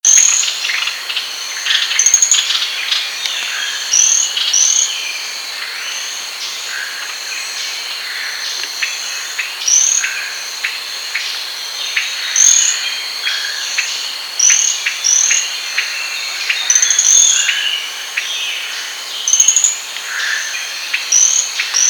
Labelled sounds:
Placid Greenbul (Phyllastrephus placidus)
- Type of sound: call
- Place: Nyumbanitu, Udzungwa Mts, Iringa Region, Tanzania
- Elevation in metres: 1720
- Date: 1992-03-23 06:40